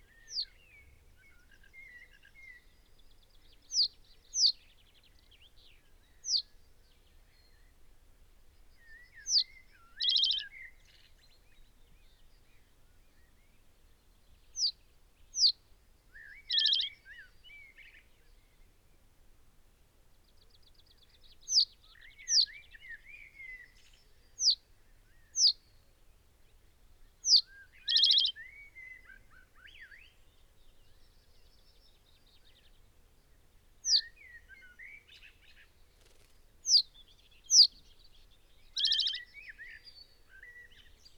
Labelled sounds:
Common Reed Bunting (Emberiza schoeniclus)
- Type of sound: song